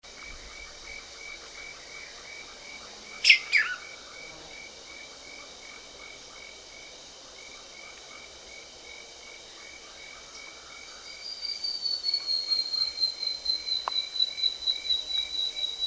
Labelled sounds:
Yellow-lored Bristlebill (Bleda notatus)
- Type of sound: call, song
- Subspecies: notatus
- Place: N16 between Ekondo Titi and Mundemba, Cameroon
- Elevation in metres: 100
- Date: 2012-03-28
- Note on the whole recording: Singing from thick secondary forest next to the road